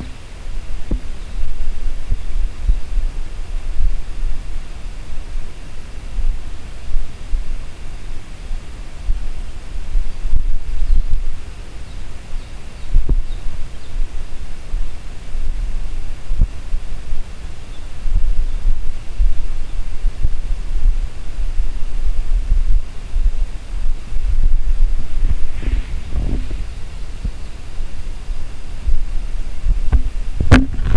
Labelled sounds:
Long-trained Nightjar (Macropsalis forcipata)
- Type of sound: flight call